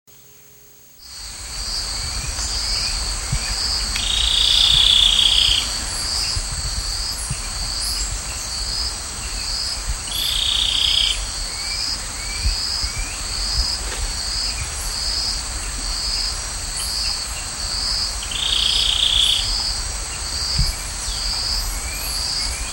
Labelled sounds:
Chestnut-winged Foliage-gleaner (Dendroma erythroptera)
- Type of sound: song
- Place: Manu Wildlife Centre, Madre de Dios, Peru
- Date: 2000-07-22 12:33